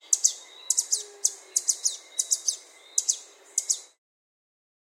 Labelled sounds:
St. Lucia Warbler (Setophaga delicata)
- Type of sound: call
- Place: Balata, Gros Islet, St Lucia
- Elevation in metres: 40
- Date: 2005-07-16 06:30